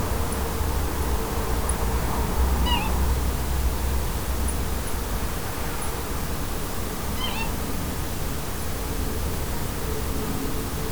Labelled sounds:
Northern Lapwing (Vanellus vanellus)
- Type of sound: nocturnal flight call
- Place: Cuenca Alta del Manzanares (near Soto del Real), Madrid, Comunidad de Madrid, Spain
- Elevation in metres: 950
- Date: 2020-10-17 01:00